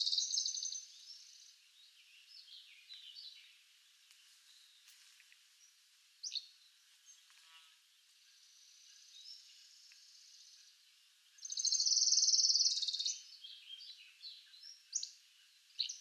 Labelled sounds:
Orange-crowned Warbler (Leiothlypis celata)
- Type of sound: song